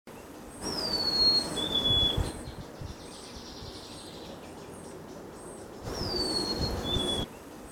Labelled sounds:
Buff-breasted Mountain Tanager (Dubusia taeniata)
- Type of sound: song
- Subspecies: taeniata
- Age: adult
- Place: Sopó, Cundinamarca, Colombia
- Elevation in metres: 2600
- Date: 2019-10-06 09:00
- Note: el individuo fue observado en una bandada mixta, vocalizaba desde una percha alta espuesta